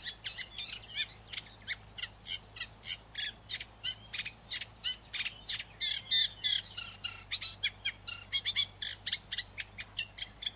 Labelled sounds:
Eurasian Reed Warbler (Acrocephalus scirpaceus)
- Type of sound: song